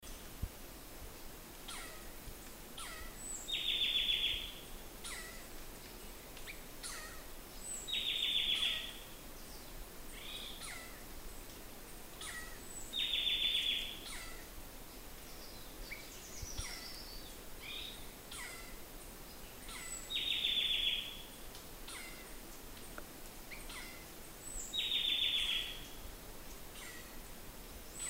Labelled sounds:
Red-necked Woodpecker (Campephilus rubricollis)
- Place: Dantayacu.Mocoa. Putumayo, Colombia
- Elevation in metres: 1020
- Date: 2010-03-09 7:20